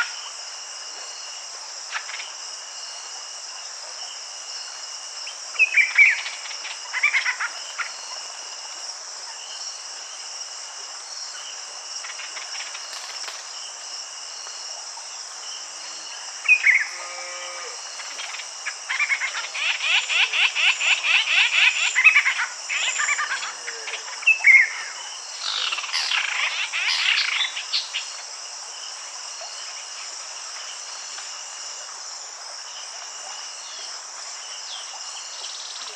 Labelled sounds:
Grey-olive Greenbul (Phyllastrephus cerviniventris)